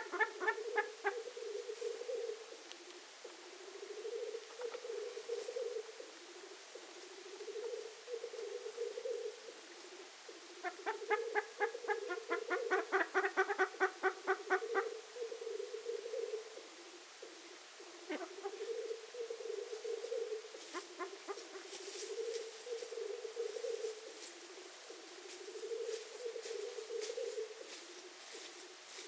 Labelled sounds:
Black Grouse (Lyrurus tetrix)